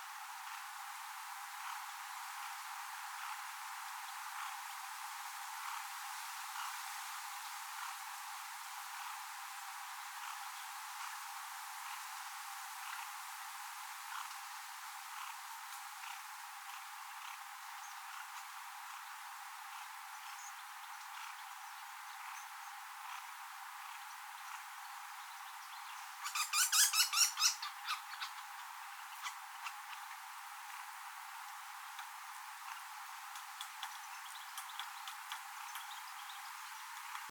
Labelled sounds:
White-backed Woodpecker (Dendrocopos leucotos)
- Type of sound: begging call
- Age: juvenile
- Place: Toysi, Batyrevskiy rayon, Chuvash Republic, Russian Federation
- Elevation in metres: 90
- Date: 2014-07-26 10:00